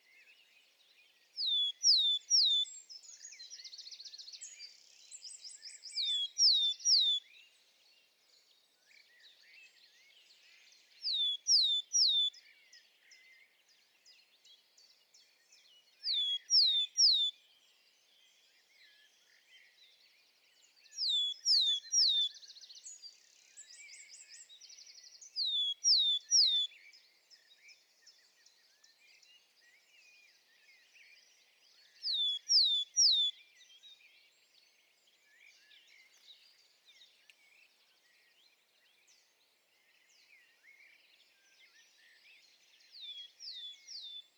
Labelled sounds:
Willow Tit (Poecile montanus)
- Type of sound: song